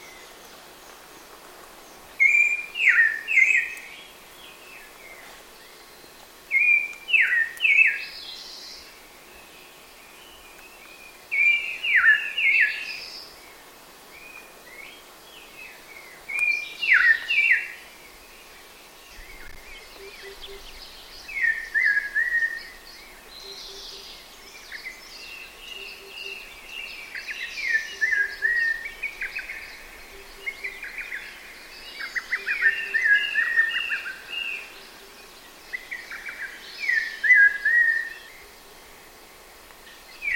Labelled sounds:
Barred Laughingthrush (Ianthocincla lunulata)
- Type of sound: call, song
- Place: Foping Nature Reserve, Qinling Mountains, Shaanxi, China
- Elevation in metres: 1600
- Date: 2015-05-27 09:30